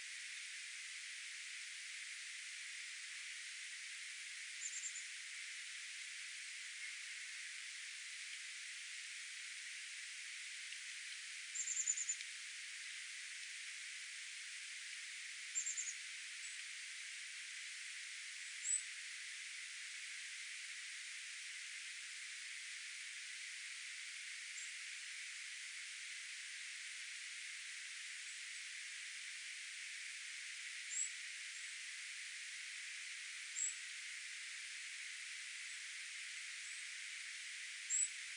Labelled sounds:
European Crested Tit (Lophophanes cristatus)
- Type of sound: call